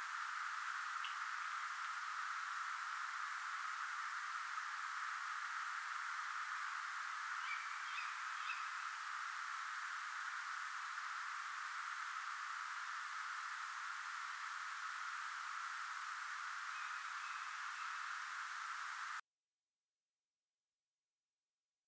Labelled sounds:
Tawny Owl (Strix aluco)
- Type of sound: call